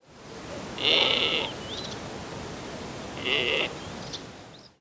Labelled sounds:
Glossy Ibis (Plegadis falcinellus)
- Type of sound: flight call
- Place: Junqueira--Sapal da Moita, Castro Marim, Faro, Portugal
- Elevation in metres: 0
- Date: 2022-09-11 08:06